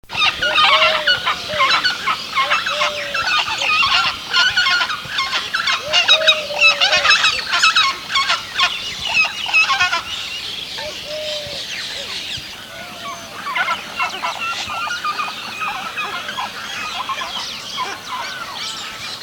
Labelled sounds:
Pallas's Fish Eagle (Haliaeetus leucoryphus)
- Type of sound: call
- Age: adult
- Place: Keoladeo National Park, Bharatpur, Rajasthan, India
- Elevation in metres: 170
- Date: 1986-02-11 17:15
- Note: Two adults calling to each other in trees at edge of big lake at Keoladeo Temple